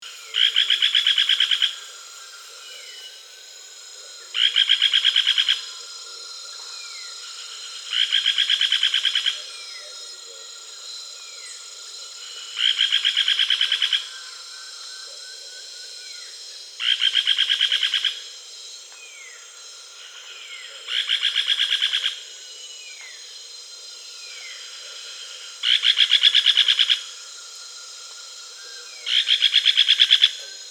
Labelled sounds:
Para Foliage-gleaner (Automolus paraensis)
- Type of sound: song
- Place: Cristalino Jungle Lodge, MT, Brazil
- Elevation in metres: 250
- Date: 2009-09-03 06:35